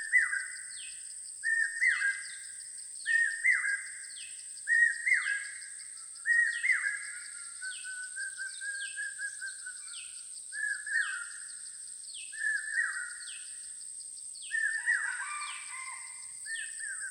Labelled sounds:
Common Hawk-Cuckoo (Hierococcyx varius)